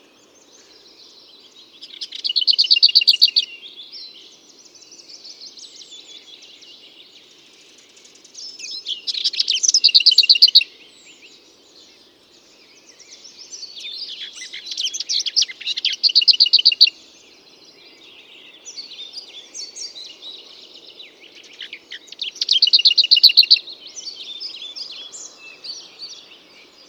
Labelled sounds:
Lesser Whitethroat (Curruca curruca)
- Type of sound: song